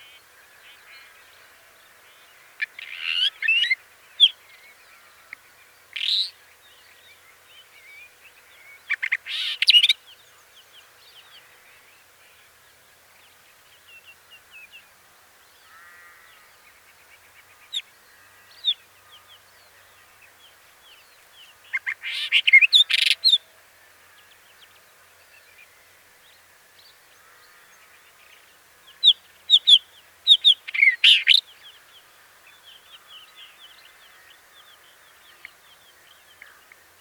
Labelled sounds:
Capped Wheatear (Oenanthe pileata)
- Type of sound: song